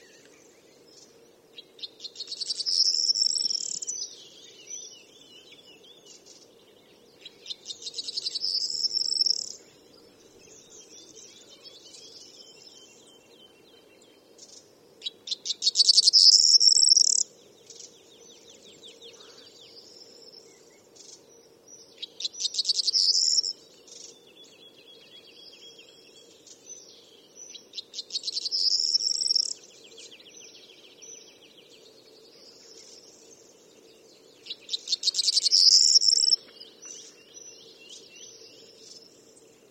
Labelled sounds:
Corn Bunting (Emberiza calandra)
- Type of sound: song